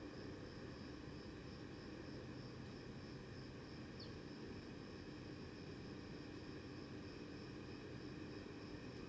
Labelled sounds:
Ortolan Bunting (Emberiza hortulana)
- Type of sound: flight call, nocturnal flight call
- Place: Leno, Provincia di Brescia, Lombardia, Italy
- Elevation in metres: 70
- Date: 2023-08-17 03:30
- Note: Ortolan bunting?